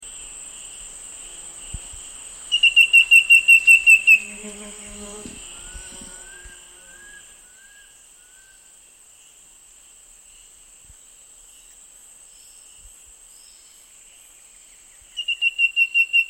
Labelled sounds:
Allpahuayo Antbird (Percnostola arenarum)
- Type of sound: song
- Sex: male
- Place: Tierra Blanca, Loreto, Peru
- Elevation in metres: 170
- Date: 2013-06-15